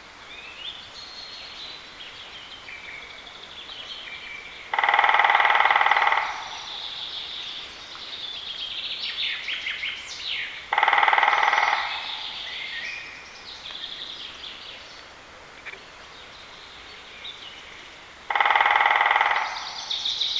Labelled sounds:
Lesser Spotted Woodpecker (Dryobates minor)
- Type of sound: drumming